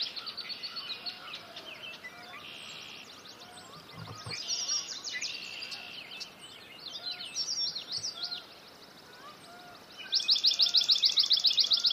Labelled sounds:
Swamp Sparrow (Melospiza georgiana)
- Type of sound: song